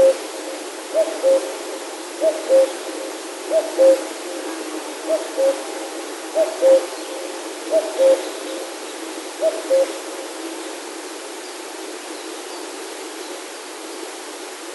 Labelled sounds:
Common Cuckoo (Cuculus canorus)
- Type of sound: song